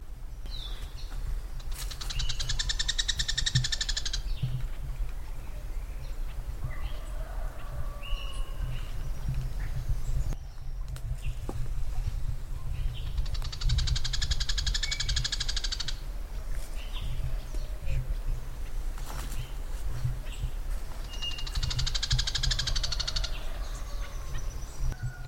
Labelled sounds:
Buff-browed Foliage-gleaner (Syndactyla rufosuperciliata)
- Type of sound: song
- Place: Faxinal Preto, São José dos Ausentes, Rio Grande do Sul, Brazil
- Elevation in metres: 1200
- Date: 2014-07-28 10:00